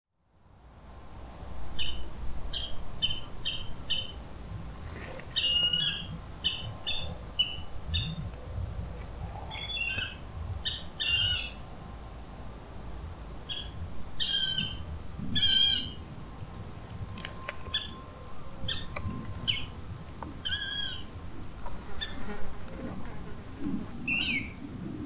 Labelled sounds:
Water Rail (Rallus aquaticus)
- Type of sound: song
- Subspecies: aquaticus
- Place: Fiume Paglia, Acquapendente, Lazio, Italy
- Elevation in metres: 260
- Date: 2022-03-10 16:00